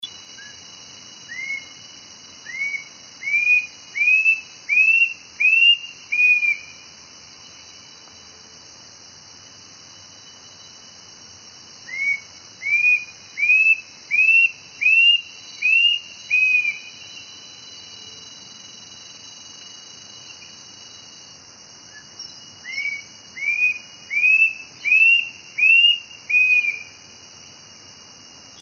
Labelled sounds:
Grey-hooded Attila (Attila rufus)
- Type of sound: song
- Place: Serra do Itapeti, Mogi das Cruzes, State of São Paulo, Brazil
- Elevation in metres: 900
- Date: 2012-12-06 08:00